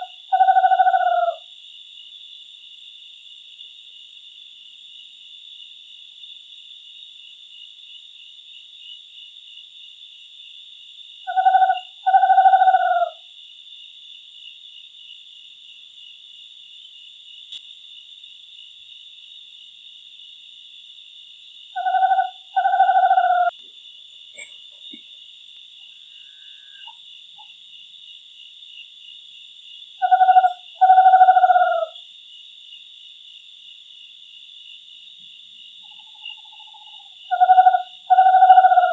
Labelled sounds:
Western Screech Owl (Megascops kennicottii)
- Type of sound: call